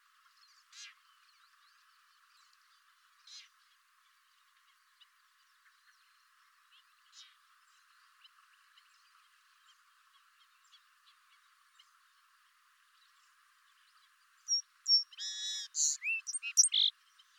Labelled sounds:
Song Sparrow (Melospiza melodia)
- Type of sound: song